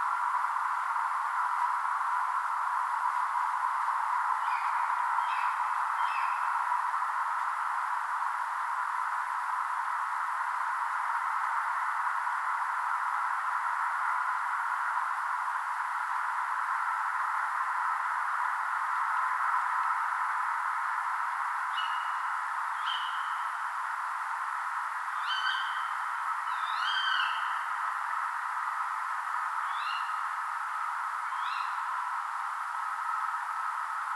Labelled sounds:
Tawny Owl (Strix aluco)
- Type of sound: call